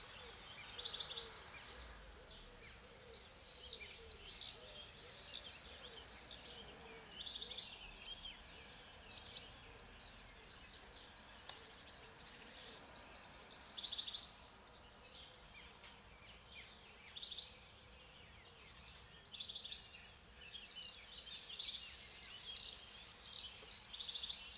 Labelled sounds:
Common Swift (Apus apus)
- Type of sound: flight call